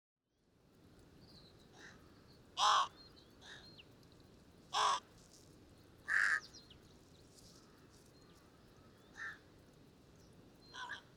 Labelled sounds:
Large-billed Crow (Corvus macrorhynchos)